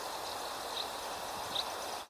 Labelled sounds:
Red-rumped Swallow (Cecropis daurica)
- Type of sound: flight call
- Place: Pinhal da Gelfa (near Vila Praia de Âncora), Caminha, Viana do Castelo, Portugal
- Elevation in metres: 10
- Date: 2022-04-03 12:00